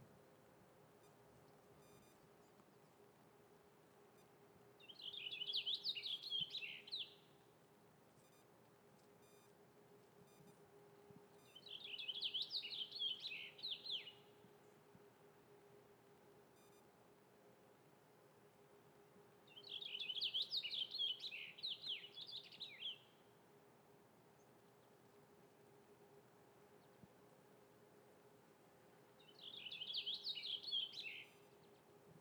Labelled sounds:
Purple Finch (Haemorhous purpureus)
- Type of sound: song